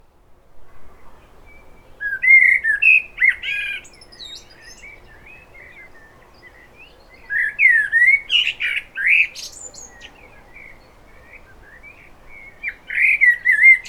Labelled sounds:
Common Blackbird (Turdus merula)
- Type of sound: song
- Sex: male
- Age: adult
- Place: Arrondissement de Poitiers (near Poitiers), Vienne, Nouvelle-Aquitaine, France
- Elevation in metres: 100
- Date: 2023-06-04 15:30